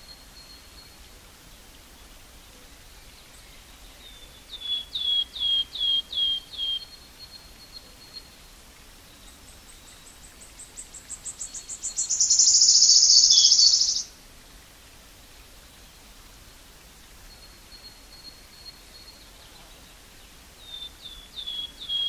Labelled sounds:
Wood Warbler (Phylloscopus sibilatrix)